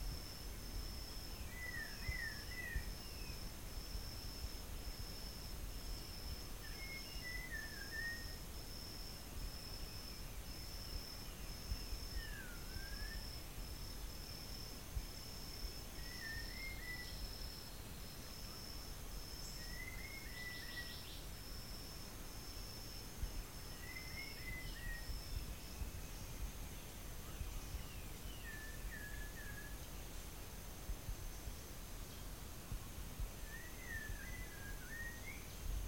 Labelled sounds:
Rufous-tailed Shama (Copsychus pyrropygus)
- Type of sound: song